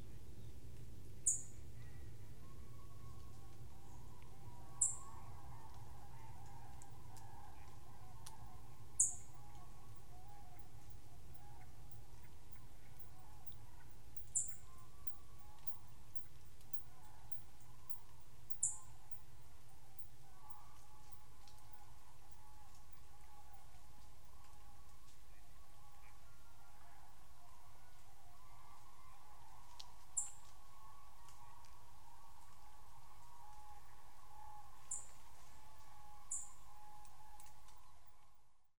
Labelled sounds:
Song Thrush (Turdus philomelos)